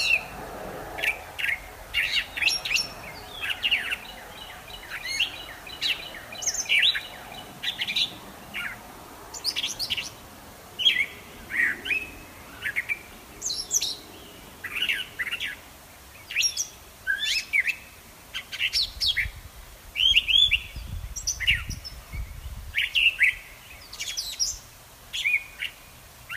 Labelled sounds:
Brown Thrasher (Toxostoma rufum)
- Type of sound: song